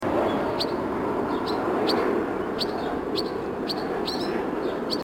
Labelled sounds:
Barn Swallow (Hirundo rustica)
- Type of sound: call
- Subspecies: rustica
- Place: Delta del Llobregat, Barcelona, Spain
- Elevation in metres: 0
- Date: 2018-08-12 09:30